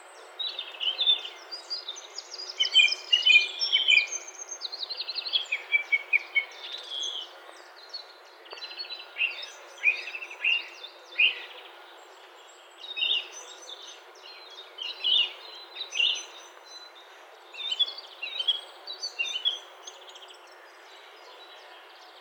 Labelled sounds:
Song Thrush (Turdus philomelos)
- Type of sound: song